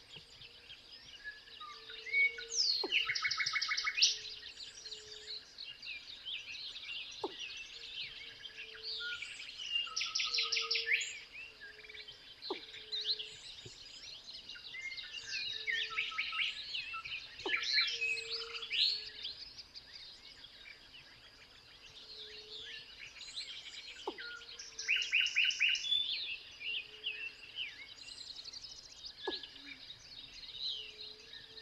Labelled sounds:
Lesser Roadrunner (Geococcyx velox)
- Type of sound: call